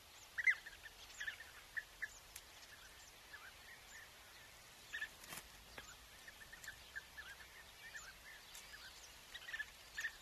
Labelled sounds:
European Bee-eater (Merops apiaster)